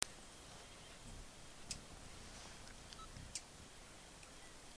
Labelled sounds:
Longuemare's Sunangel (Heliangelus clarisse)
- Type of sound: call
- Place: Alto Cantagallos, San Vicente, Yariguies, Santander, 06°49’N, 73°22, Colombia
- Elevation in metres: 2400